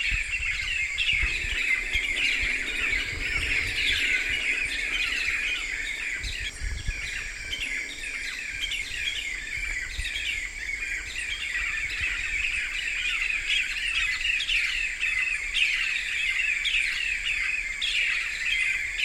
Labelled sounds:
Black Nunbird (Monasa atra)